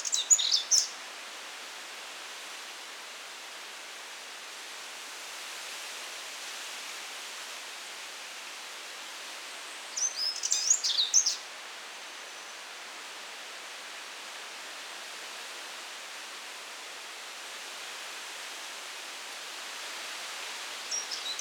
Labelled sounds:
Reunion Stonechat (Saxicola tectes)
- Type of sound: song